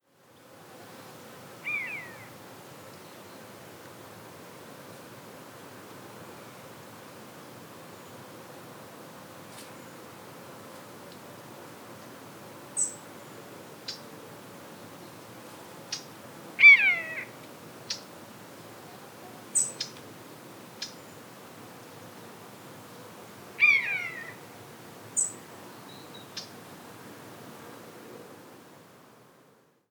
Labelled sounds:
Common Buzzard (Buteo buteo)
- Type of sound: flight call
- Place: Santiago (near Tavira), Tavira, Faro, Portugal
- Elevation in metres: 10
- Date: 2019-09-27 09:35
- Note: Recorder: Zoom H1n. Windscreen: Zoom WSU-1 Editing: Audacity (High-pass filter, sound normalized)